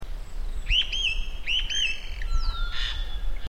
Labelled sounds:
Piping Crow (Corvus typicus)
- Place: Mount Lompobattang, Sulawesi, Indonesia
- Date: 2009-06-18